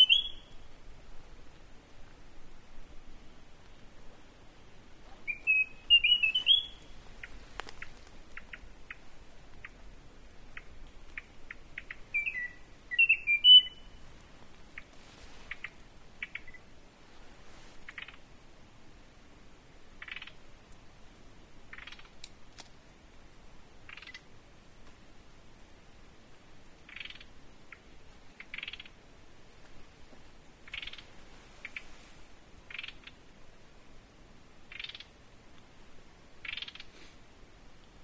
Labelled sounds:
Munchique Wood Wren (Henicorhina negreti)